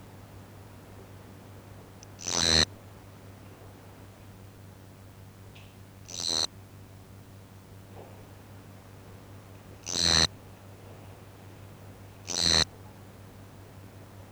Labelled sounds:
Cyprian Stripe-headed Cricket (Modicogryllus cyprius)
- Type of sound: calling song
- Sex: male
- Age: adult
- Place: Paphos, Polis: Umg. Neo Chorio (32° 20' E, 35° 1' N), coll. K.-G. Heller, location: loc_HEL01003, Cyprus
- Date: 2001-04-27 22:00
- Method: studio recording
- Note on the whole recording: original filename: ModicocypriusGRYL0101.wav, mit Text